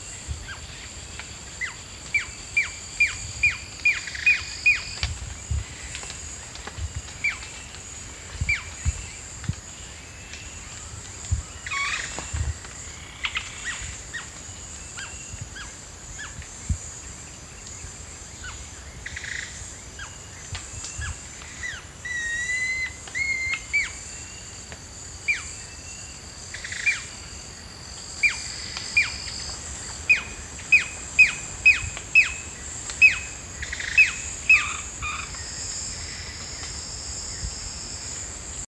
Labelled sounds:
Yellow-billed Jacamar (Galbula albirostris)